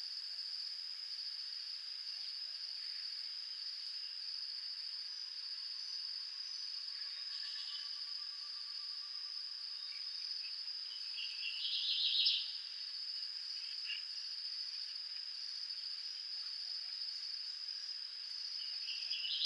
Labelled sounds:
Two-banded Warbler (Myiothlypis bivittata)